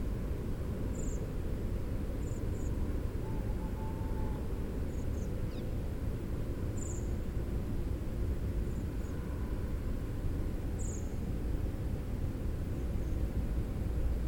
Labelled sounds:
Common Blackbird (Turdus merula)
- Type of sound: nocturnal flight call
- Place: Wolfenbüttel, Niedersachsen, Germany
- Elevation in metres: 90
- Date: 2021-10-08 03:52